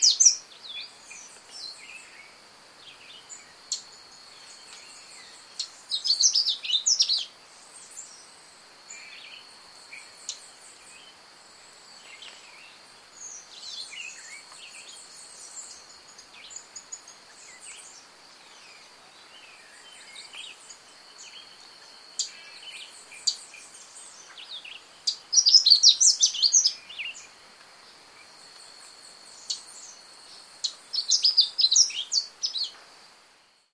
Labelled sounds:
Canada Warbler (Cardellina canadensis)